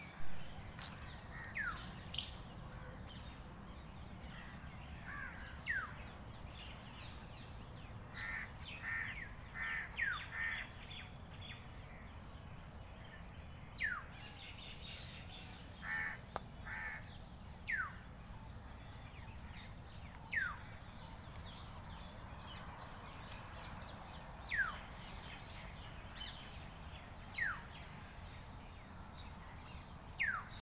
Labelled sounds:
Black-hooded Oriole (Oriolus xanthornus)
- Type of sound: call
- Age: adult
- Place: New Delhi, South West Delhi, Delhi, India
- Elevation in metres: 260
- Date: 2020-02-23 07:30
- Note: Heard calling from Neem and Peepal trees